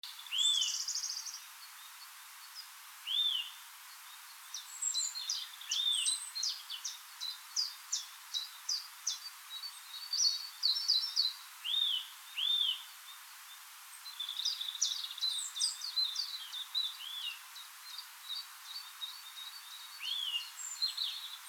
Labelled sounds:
Common Chiffchaff (Phylloscopus collybita)
- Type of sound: call, song
- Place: augsburg-siebentischwald-ehem. behringer hof, Germany
- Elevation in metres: 500
- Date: 2017-03-28 15:00
- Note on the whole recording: "slightly odd song & tret-calls" -- in mixed forest -sound was trapped ..habi: behWESatMOOS-SITTA1